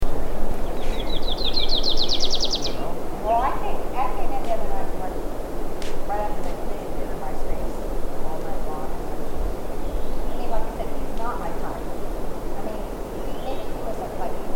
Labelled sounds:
Grace's Warbler (Setophaga graciae)
- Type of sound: song
- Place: Junction Creek Campground, San Juan NF, La Plata County, Colorado, United States
- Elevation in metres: 2200
- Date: 2014-06-01 19:10
- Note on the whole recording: Bird singing from upper third of ponderosa pine stand in national forest campground. Interesting conversation from nearby campers. (OK, it's actually not that interesting.) Signal amplified a few dB